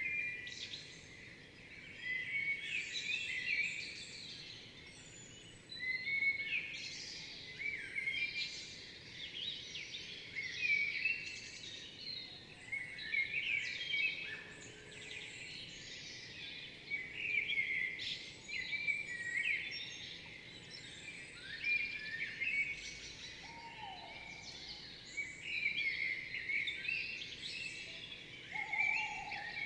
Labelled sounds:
Common Blackbird (Turdus merula)
- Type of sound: song